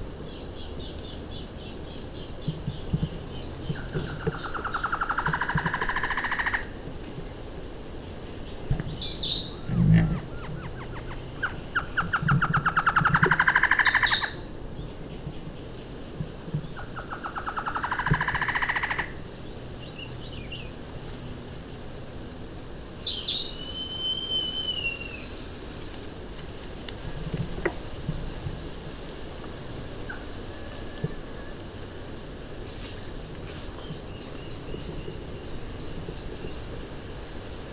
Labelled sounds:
Black-headed Trogon (Trogon melanocephalus)
- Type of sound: song